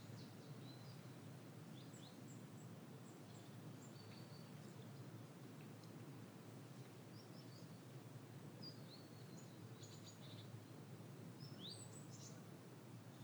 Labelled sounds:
Great Tit (Parus major)